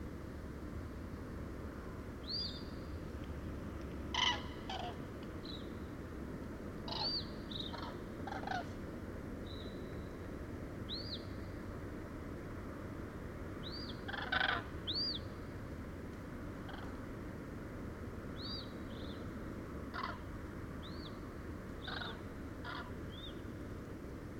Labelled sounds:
Common Crane (Grus grus)
- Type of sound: nocturnal flight call
- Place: Saint-Junien, Haute-Vienne, Nouvelle-Aquitaine, France
- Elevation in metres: 220
- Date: 2021-10-10 04:50